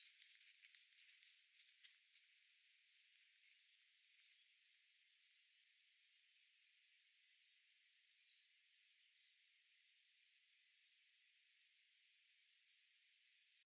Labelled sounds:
Yellowhammer (Emberiza citrinella)
- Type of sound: call, song
- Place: Monléon-Magnoac, Hautes-Pyrénées, Occitanie, France
- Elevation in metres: 480
- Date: 2020-03-08 09:25